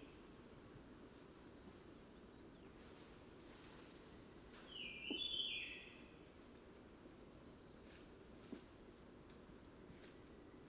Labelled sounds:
Dusky Fulvetta (Schoeniparus brunneus)
- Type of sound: song